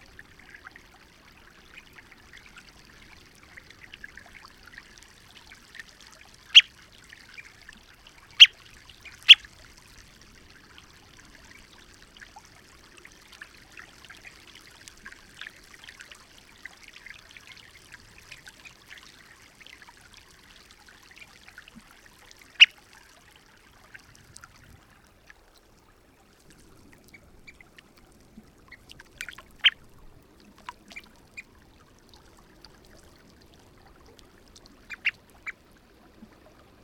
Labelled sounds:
Diademed Sandpiper-Plover (Phegornis mitchellii)
- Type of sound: call